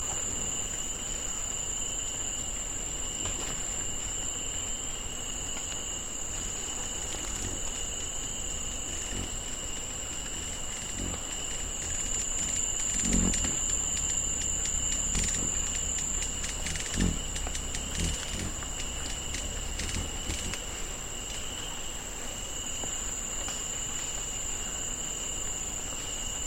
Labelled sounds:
Fork-tailed Woodnymph (Thalurania furcata)
- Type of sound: call
- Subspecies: furcatoides
- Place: Paragominas, PA, Brazil, Bacia 549
- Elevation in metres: 549
- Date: 2011-05-20 08:55